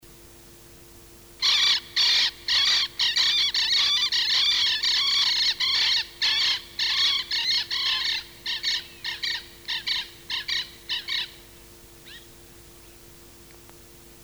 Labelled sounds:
Southern Lapwing (Vanellus chilensis)
- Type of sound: flight call
- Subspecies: fretensis
- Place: Santa Cruz: Parque Nacional Los Glaciares, Lago Roca, Argentina
- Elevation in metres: 240
- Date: 1984-02-09